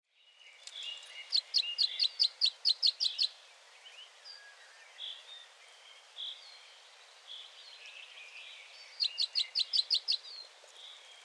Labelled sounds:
Meadow Pipit (Anthus pratensis)
- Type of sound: call, song
- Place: Lümanda vald, Saaremaa, Estonia
- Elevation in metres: 0
- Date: 2017-06-01 20:45